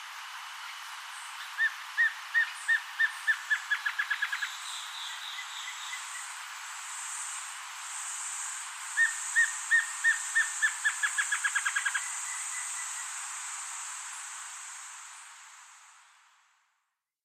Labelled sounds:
Plain Antvireo (Dysithamnus mentalis)
- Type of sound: song
- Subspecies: mentalis
- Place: Green Trail, Reserva Ecológica de Guapiaçu, RJ, Brazil
- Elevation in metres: 170
- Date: 2015-09-08 10:00